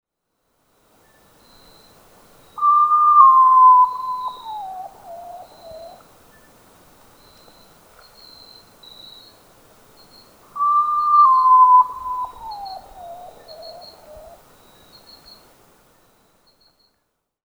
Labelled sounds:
Common Potoo (Nyctibius griseus)
- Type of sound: song
- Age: adult
- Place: Boa Nova, BA - dry forest, Brazil
- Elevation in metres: 650
- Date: 2017-05-13 04:30